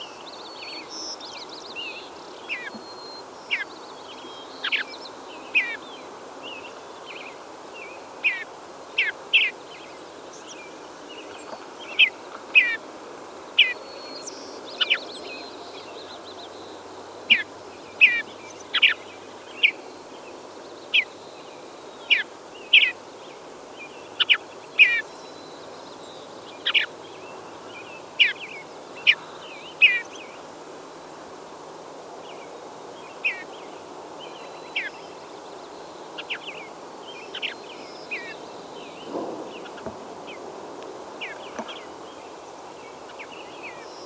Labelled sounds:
Western Bluebird (Sialia mexicana)
- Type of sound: call
- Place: Mima Mounds, Thurston County, Washington, United States
- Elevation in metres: 70
- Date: 2019-04-17 07:52